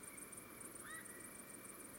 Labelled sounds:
Black-crowned Night Heron (Nycticorax nycticorax)
- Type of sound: nocturnal flight call
- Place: Saint-Junien, Haute-Vienne, Nouvelle-Aquitaine, France
- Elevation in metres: 220
- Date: 2021-09-12 22:48